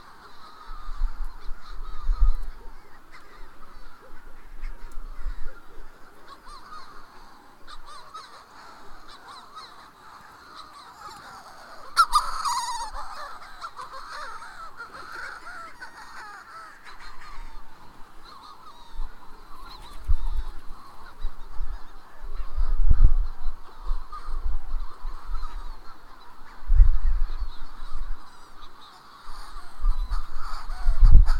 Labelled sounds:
Manx Shearwater (Puffinus puffinus)